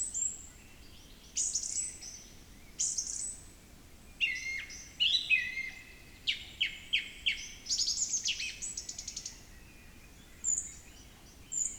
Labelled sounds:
Song Thrush (Turdus philomelos)
- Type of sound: song